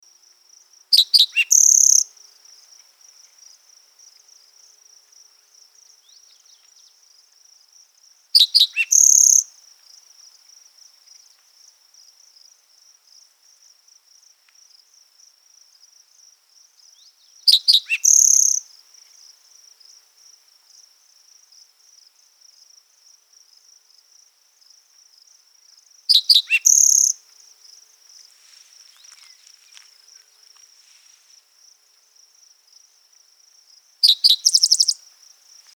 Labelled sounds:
Spotted Towhee (Pipilo maculatus)
- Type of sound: song
- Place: Boulder, Boulder County, Colorado, United States
- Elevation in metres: 1800
- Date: 2014-06-17 19:22
- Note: This adult male Spotted Towhee sang two song types. In this recording, he switches from one song type (first four bouts) to a the second (fifth bout). The first song type (1-4 in this recording) is atypical for Spotted Towhee; the second song type (5 in this recording) is typical